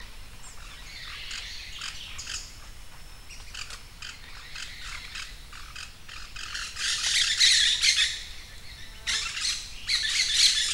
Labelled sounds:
Venezuelan Parakeet (Pyrrhura emma)
- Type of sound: call
- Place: Sabana de Piedra - Santa Maria road, Monagas, Venezuela
- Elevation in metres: 800
- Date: 2003-08-01 09:30
- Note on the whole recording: ID certainty 100%. (Archiv. tape 174 side B track 32 seq. A)